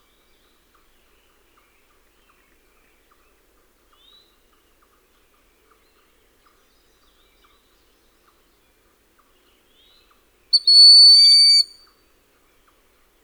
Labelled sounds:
Broad-winged Hawk (Buteo platypterus)
- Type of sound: call